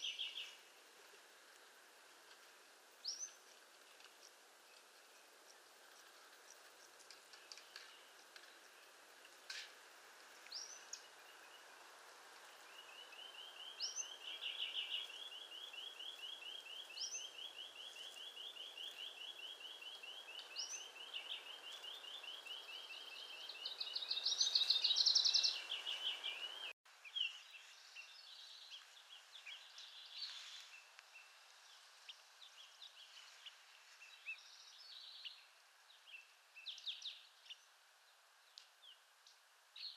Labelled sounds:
Olive Warbler (Peucedramus taeniatus)